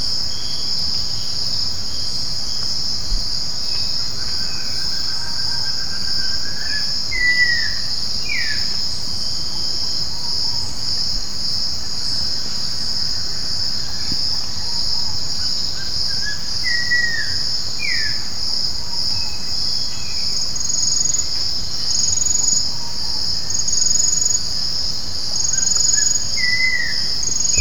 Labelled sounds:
Rufous Mourner (Rhytipterna holerythra)
- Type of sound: dawn song